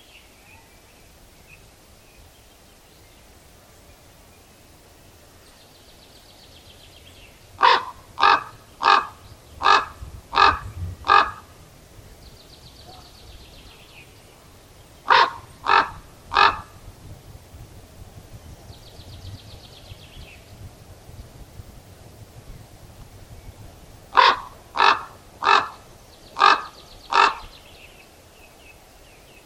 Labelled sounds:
Northern Raven (Corvus corax)
- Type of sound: call